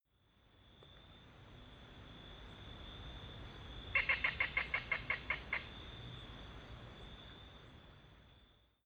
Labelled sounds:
Little Bittern (Ixobrychus minutus)
- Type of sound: alarm call
- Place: Achaia, Western Greece, Peloponnisos Dytiki Ellada ke Ionio, Greece
- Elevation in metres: 0
- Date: 2017-08-02 00:40